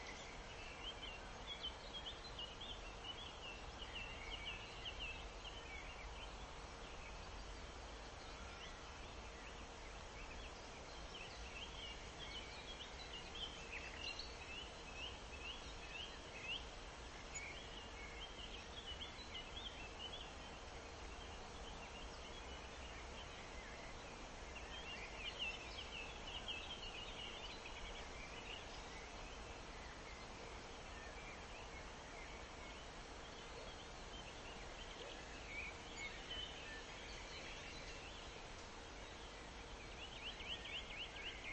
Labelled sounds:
Common Nightingale (Luscinia megarhynchos)
- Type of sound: song